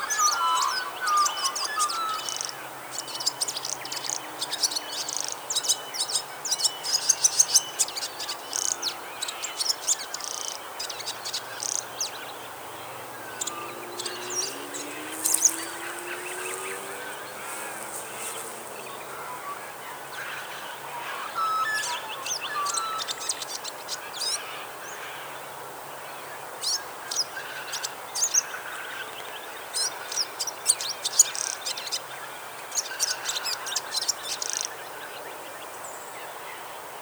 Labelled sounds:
Welcome Swallow (Hirundo neoxena)
- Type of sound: song
- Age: adult
- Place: Mill Park, Whittlesea City, Victoria, Australia
- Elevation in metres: 100
- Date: 2021-08-28 07:30
- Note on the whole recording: Bird perched on a fence singing in the early morning